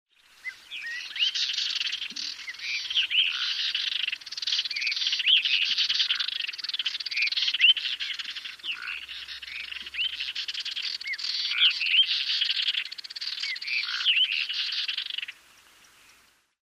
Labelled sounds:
Apolinar's Wren (Cistothorus apolinari)